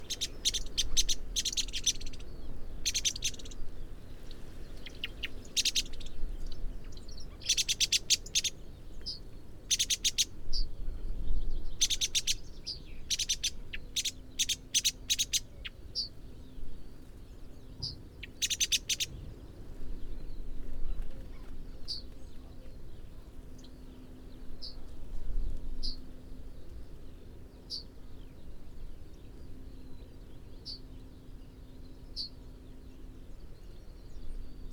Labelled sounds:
Common Blackbird (Turdus merula)
- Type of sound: alarm call, call
- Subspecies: merula
- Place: Ryedale District, (near Helperthorpe), North Yorkshire, England, United Kingdom
- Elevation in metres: 90
- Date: 2021-02-20 08:28